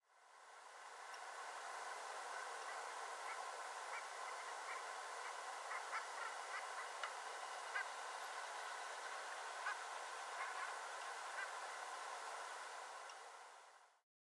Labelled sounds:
Long-tailed Duck (Clangula hyemalis)
- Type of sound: nocturnal flight call
- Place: Landsort, Nynäshamn Municipality, Stockholms län, Sweden
- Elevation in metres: 10
- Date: 2021-04-22 00:00